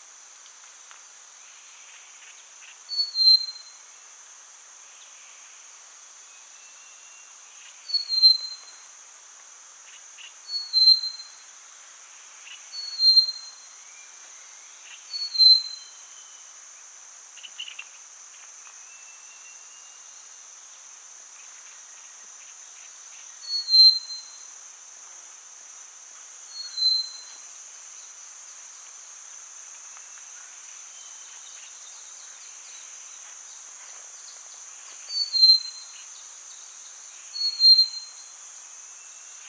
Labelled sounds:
Jameson's Wattle-eye (Platysteira jamesoni)